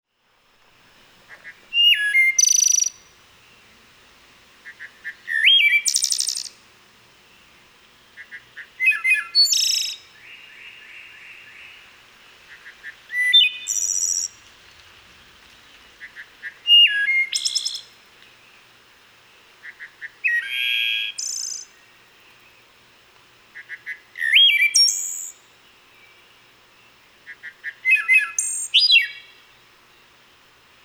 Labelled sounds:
Wood Thrush (Hylocichla mustelina)
- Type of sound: dawn song
- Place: Timber Crest Rd, Nashville, Brown County, Indiana, United States
- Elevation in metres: 240
- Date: 2020-07-10 05:43